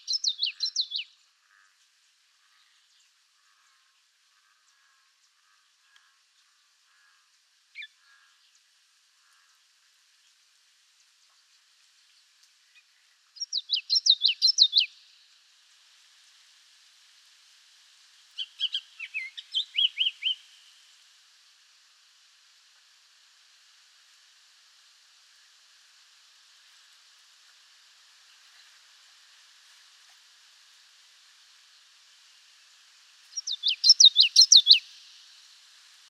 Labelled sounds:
Common Yellowthroat (Geothlypis trichas)
- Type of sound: song